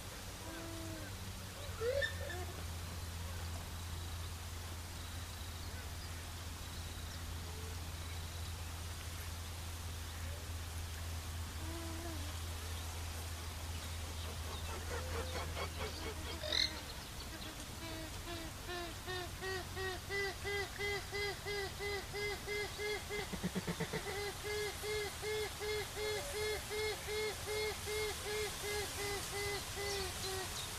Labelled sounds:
Western Swamphen (Porphyrio porphyrio)
- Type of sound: call